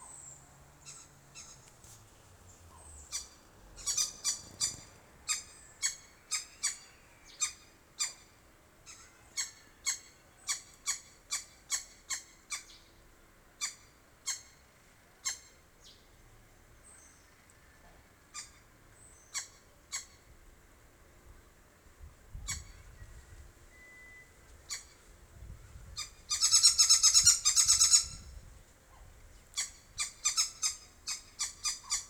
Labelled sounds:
Green Wood Hoopoe (Phoeniculus purpureus)